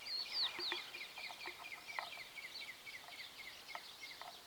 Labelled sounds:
Grey Francolin (Ortygornis pondicerianus)
- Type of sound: call
- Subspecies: mecranensis
- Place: Al Sikak, Al Udayd, Eastern Province, Saudi Arabia
- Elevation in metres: 10
- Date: 2021-04-30 09:00
- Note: Subspecies based on photos taken today as well